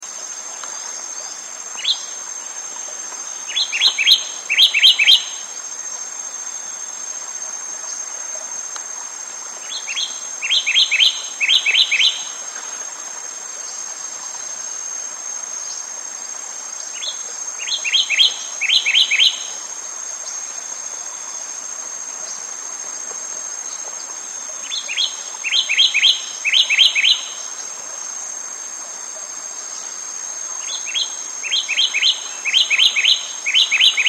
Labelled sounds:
Evergreen Forest Warbler (Bradypterus lopezi)
- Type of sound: song
- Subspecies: barakae
- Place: Ruhija, Bwindi Impenetrable Forest, Kisoro, Western Region, Uganda
- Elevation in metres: 2400
- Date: 2014-01-20